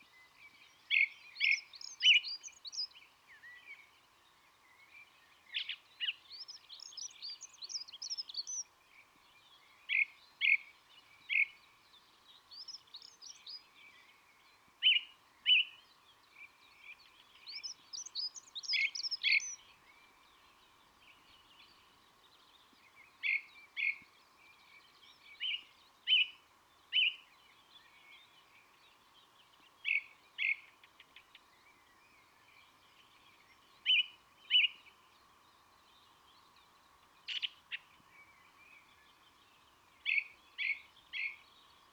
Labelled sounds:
Ring Ouzel (Turdus torquatus)
- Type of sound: song
- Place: Parc naturel régional du Vercors (near Lans-en-Vercors), Isere, Auvergne-Rhône-Alpes, France
- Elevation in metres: 1700
- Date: 2022-05-26 07:00